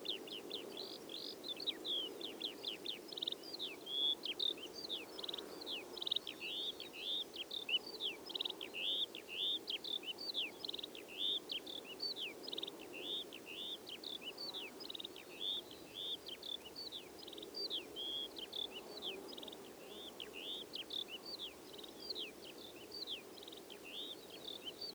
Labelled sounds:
Eurasian Skylark (Alauda arvensis)
- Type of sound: song